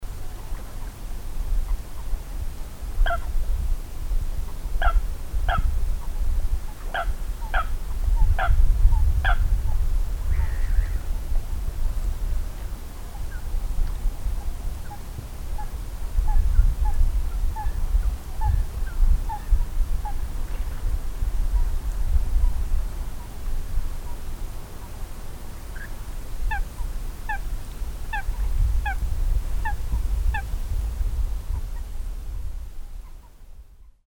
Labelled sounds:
Eurasian Coot (Fulica atra)
- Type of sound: call
- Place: Iernut, Orașul Iernut, Județul Mureș, Romania
- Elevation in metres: 280
- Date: 2016-03-06 13:00